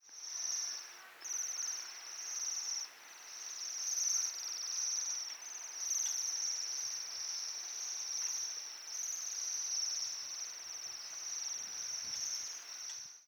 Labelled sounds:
Bohemian Waxwing (Bombycilla garrulus)
- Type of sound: call
- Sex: male
- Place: Hel, Powiat pucki, Pomorskie, Poland
- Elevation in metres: 0
- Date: 2022-11-28 14:30